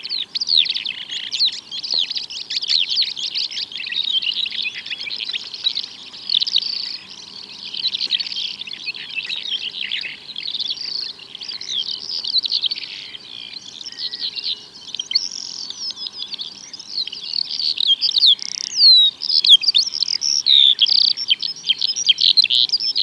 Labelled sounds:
Calandra Lark (Melanocorypha calandra)